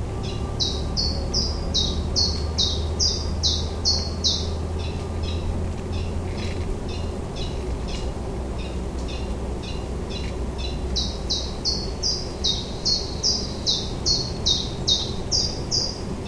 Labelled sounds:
Common Chiffchaff (Phylloscopus collybita)
- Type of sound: song